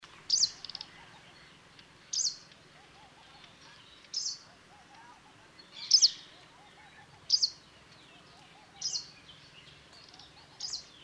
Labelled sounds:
Greenish Warbler (Phylloscopus trochiloides)
- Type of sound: call
- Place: Keoladeo National Park, Bharatpur, Rajasthan, India
- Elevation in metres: 170
- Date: 2019-02-19 13:30